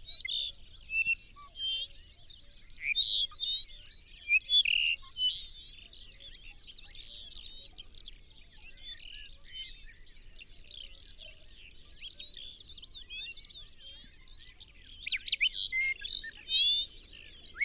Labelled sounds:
Dupont's Lark (Chersophilus duponti)
- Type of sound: song